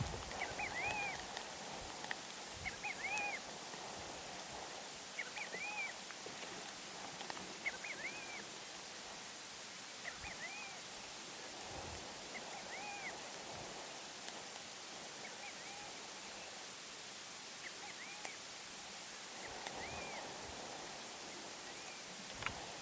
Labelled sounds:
Namaqua Sandgrouse (Pterocles namaqua)
- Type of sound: call
- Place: Carnarvon (near Vanwyksvlei), Bo-Karoo, Northern Cape, South Africa
- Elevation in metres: 1000
- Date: 2016-08-13 09:00
- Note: Bird heard calling in low Karoo type veld in the early morning in late winter